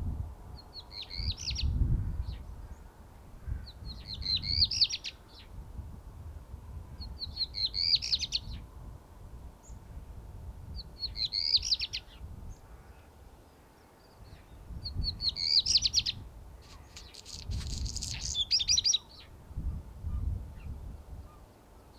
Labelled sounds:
Black Redstart (Phoenicurus ochruros)